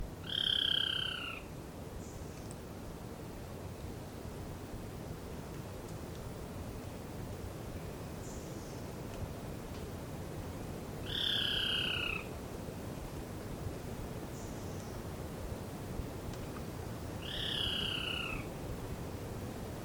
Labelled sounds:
Pale-bellied Tapaculo (Scytalopus griseicollis)
- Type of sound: trills
- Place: Rio Oirá, frontera con Colombia, Apure, Venezuela
- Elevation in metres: 2350
- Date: 1986-01-04